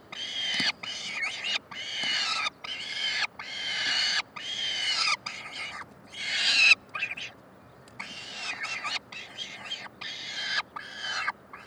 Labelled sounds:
Peregrine Falcon (Falco peregrinus)
- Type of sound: begging call